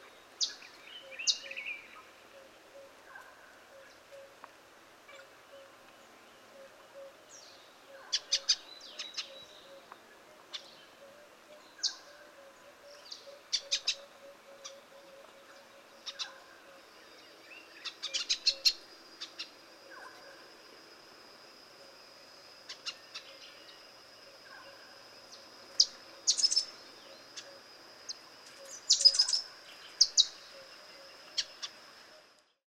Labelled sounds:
Western Violet-backed Sunbird (Anthreptes longuemarei)
- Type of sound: song